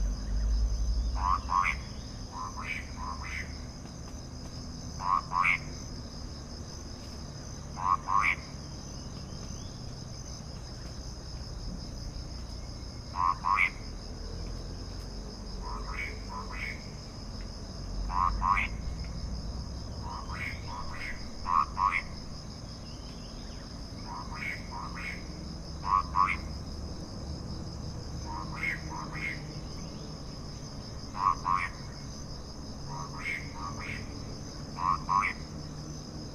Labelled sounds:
Taiwan Scimitar Babbler (Pomatorhinus musicus)
- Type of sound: song
- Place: Taiwan, Hualien County, Taiwan Province
- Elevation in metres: 100
- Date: 2011-05-31 07:54